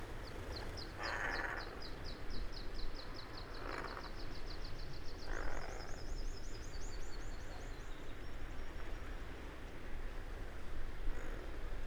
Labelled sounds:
Razorbill (Alca torda)
- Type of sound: call
- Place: Marloes and St. Brides, Pembrokeshire, Wales, United Kingdom
- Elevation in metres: 10
- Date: 2016-05-16 17:53